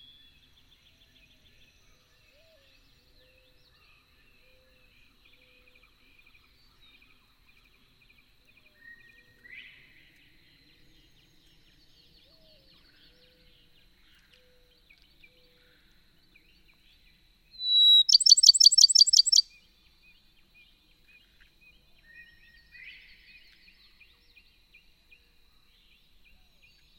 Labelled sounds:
Bachman's Sparrow (Peucaea aestivalis)
- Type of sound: song